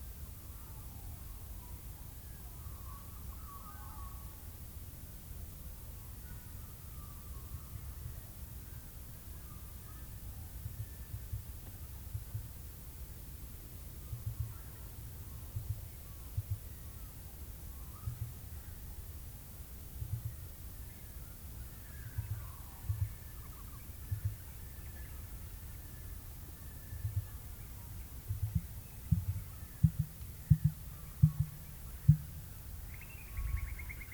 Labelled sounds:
Emu (Dromaius novaehollandiae)
- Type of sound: drumming